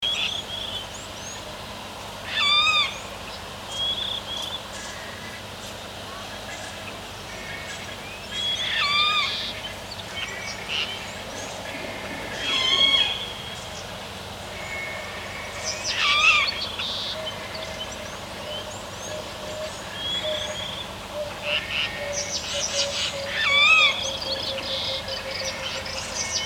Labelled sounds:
Golden-tailed Woodpecker (Campethera abingoni)
- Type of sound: call
- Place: Hoedspruit, South Africa
- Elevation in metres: 550
- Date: 2020-04-14 06:00